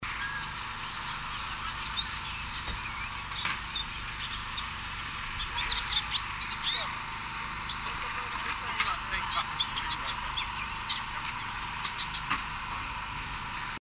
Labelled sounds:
Western Olivaceous Warbler (Iduna opaca)
- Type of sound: song
- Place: Langue de Barbarie NP, Saint-Louis, Senegal
- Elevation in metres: 0
- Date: 2020-01-31 09:00